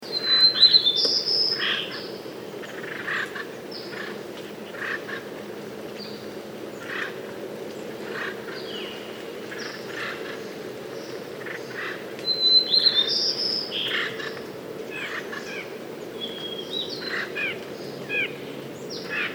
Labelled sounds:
White-crowned Sparrow (Zonotrichia leucophrys)
- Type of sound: song
- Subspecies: gambelii
- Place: Newcastle, Placer County, California, United States
- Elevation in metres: 150
- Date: 2016-11-01 08:35